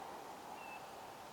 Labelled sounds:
European Golden Plover (Pluvialis apricaria)
- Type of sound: nocturnal flight call
- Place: Great Britain (near Allesley), West Midlands, England, United Kingdom
- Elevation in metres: 100
- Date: 2021-10-10 05:07